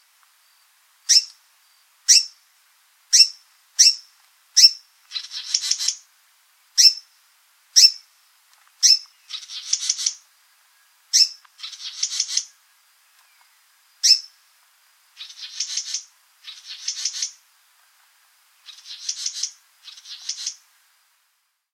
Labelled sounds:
Blue-mantled Crested Flycatcher (Trochocercus cyanomelas)
- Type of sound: call